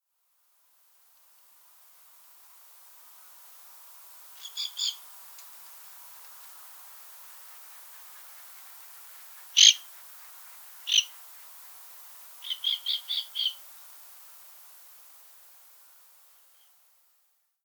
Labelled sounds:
Common Tern (Sterna hirundo)
- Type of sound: flight call
- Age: juvenile
- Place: Ida Gerhard, Netherlands
- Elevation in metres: 10
- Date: 2020-07-23 04:48